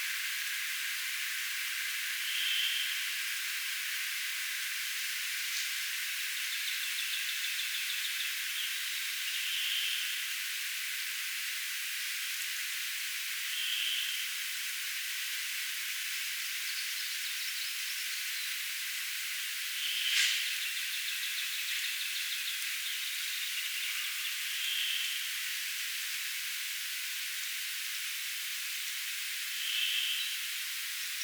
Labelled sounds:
Brambling (Fringilla montifringilla)
- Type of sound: call